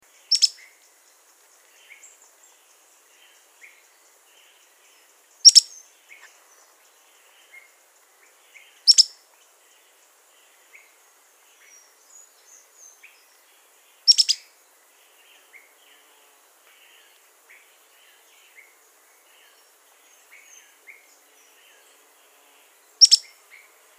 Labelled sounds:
Streak-headed Antbird (Drymophila striaticeps)
- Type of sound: call
- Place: Abra Maruncunca, Puno, Peru
- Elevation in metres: 2050
- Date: 2009-11-08 16:00